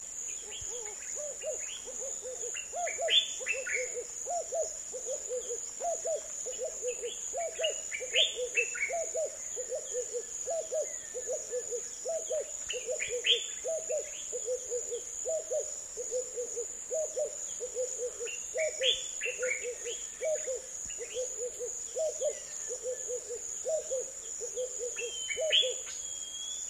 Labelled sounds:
Red-eyed Dove (Streptopelia semitorquata)
- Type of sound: song
- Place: Cosrou, Dabou, Lagunes, Ivory Coast
- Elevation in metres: 80
- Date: 2016-07-03 08:00